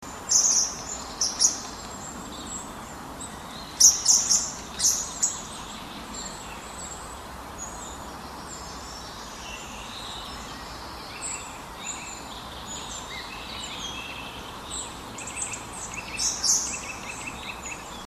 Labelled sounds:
Hawfinch (Coccothraustes coccothraustes)
- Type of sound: flight call
- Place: Königstuhl Heidelberg, Germany
- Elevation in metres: 560
- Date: 2018-05-11 06:30